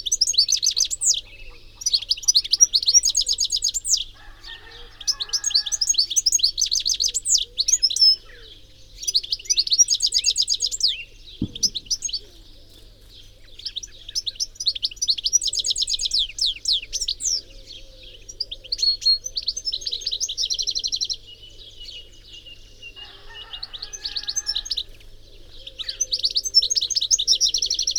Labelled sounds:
European Goldfinch (Carduelis carduelis)
- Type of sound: song